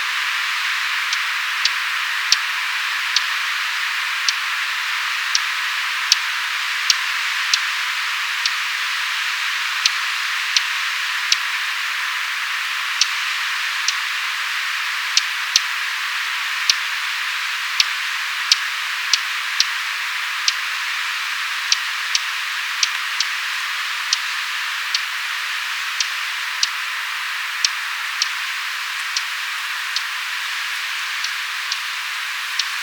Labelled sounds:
Dusky Warbler (Phylloscopus fuscatus)
- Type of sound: call